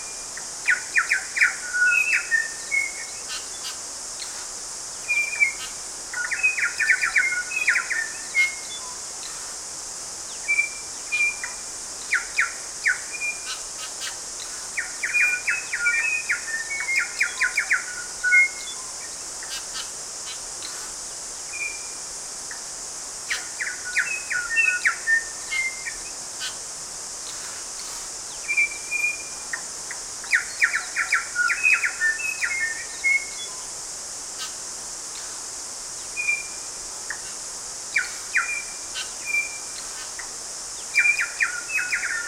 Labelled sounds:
New Zealand Bellbird (Anthornis melanura)